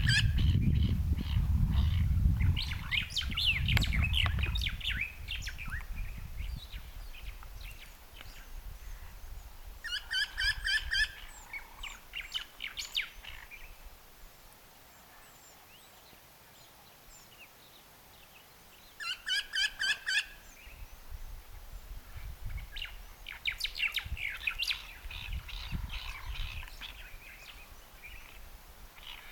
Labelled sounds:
Red-throated Wryneck (Jynx ruficollis)
- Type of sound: call